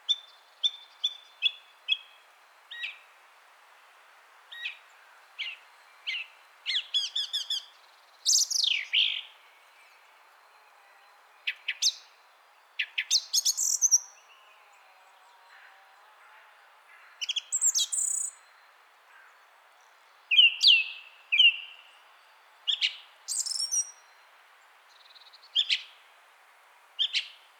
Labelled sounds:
Song Thrush (Turdus philomelos)
- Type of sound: song